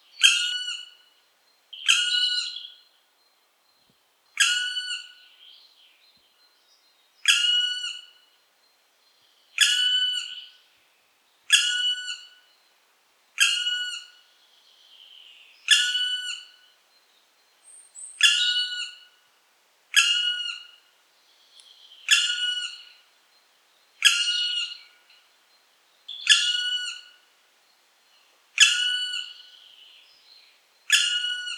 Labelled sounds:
Black Woodpecker (Dryocopus martius)
- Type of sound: call